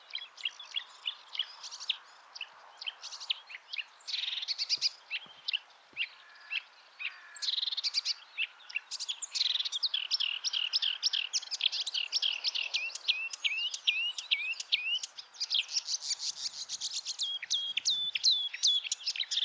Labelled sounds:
Marsh Warbler (Acrocephalus palustris)
- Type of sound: song